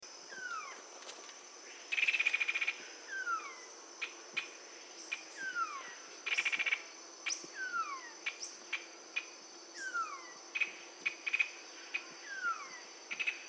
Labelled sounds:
Fasciated Antshrike (Cymbilaimus lineatus)
- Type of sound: call
- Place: Ridge about 40-50km from Atalaya by road., Peru
- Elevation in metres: 1100
- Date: 2013-09-26 10:14
- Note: ID by Dan Lane: both the mewing call and the chatter are Fasciated Antshrike